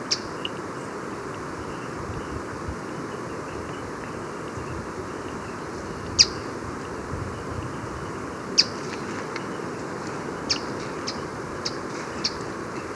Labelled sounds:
Ash-colored Tapaculo (Myornis senilis)
- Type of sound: song